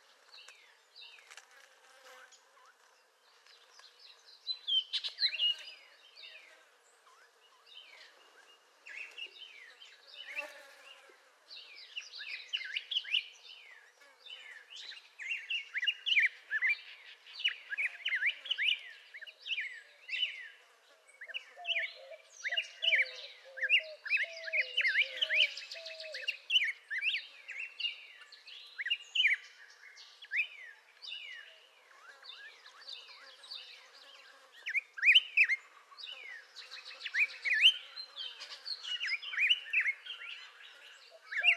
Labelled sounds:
Yellow Grosbeak (Pheucticus chrysopeplus)